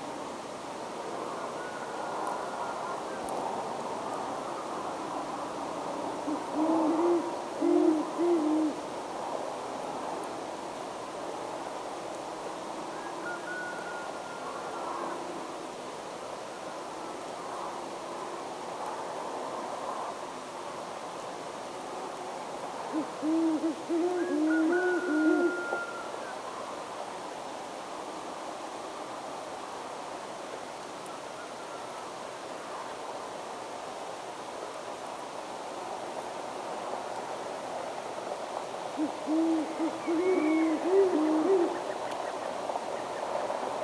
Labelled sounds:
Great Horned Owl (Bubo virginianus)
- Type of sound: song